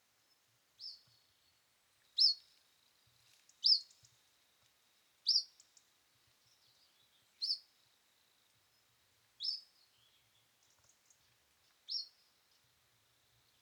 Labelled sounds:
Common Chiffchaff (Phylloscopus collybita)
- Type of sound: call
- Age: juvenile
- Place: Charigny, Côte-d'Or, Bourgogne-Franche-Comté, France
- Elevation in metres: 420
- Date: 2023-08-15 08:30
- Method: in the hand